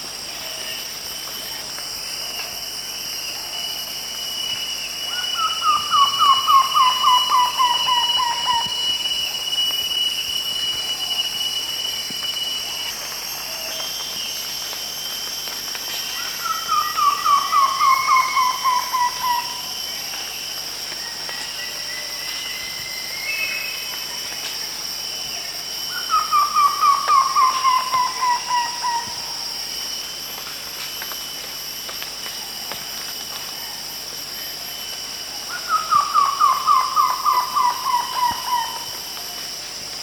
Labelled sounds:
Diard's Trogon (Harpactes diardii)
- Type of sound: song